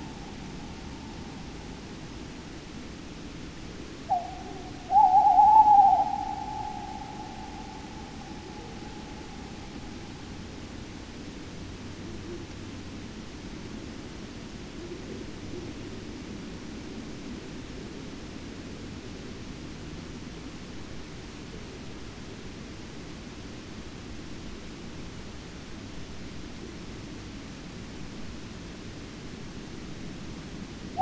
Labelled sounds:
Tawny Owl (Strix aluco)
- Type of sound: song